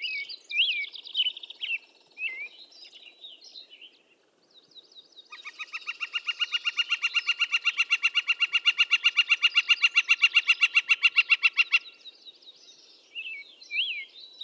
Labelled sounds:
Northern Flicker (Colaptes auratus)